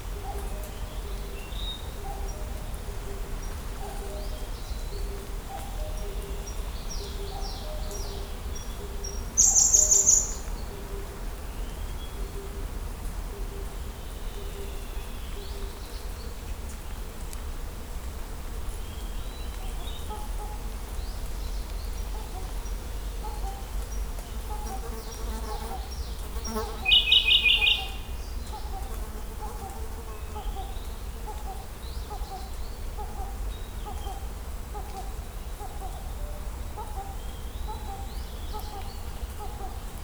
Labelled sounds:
Siberian Blue Robin (Larvivora cyane)
- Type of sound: song